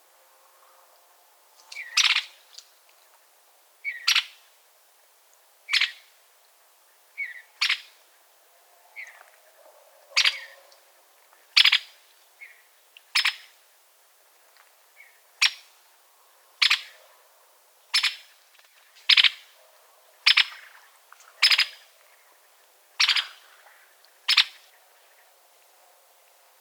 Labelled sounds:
White-headed Woodpecker (Leuconotopicus albolarvatus)
- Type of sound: call
- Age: adult
- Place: Union Valley Road, Chelan County, Washington, United States
- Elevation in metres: 950
- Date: 2020-03-22 10:35
- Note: Bird eating pinecones in an evergreen in open grass habitat with mixed fir/deciduous trees. The main forest was nearby